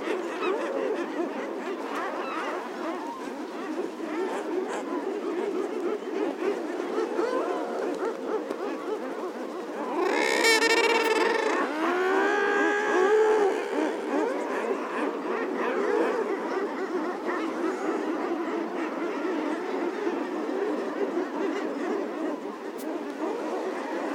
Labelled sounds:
Common Murre (Uria aalge)
- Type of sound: call